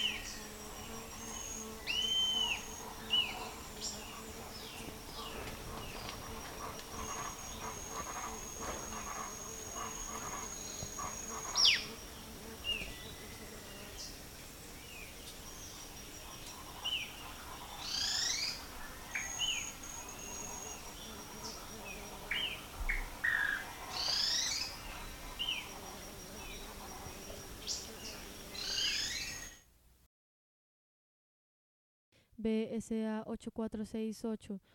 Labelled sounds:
Black-tailed Myiobius (Myiobius atricaudus)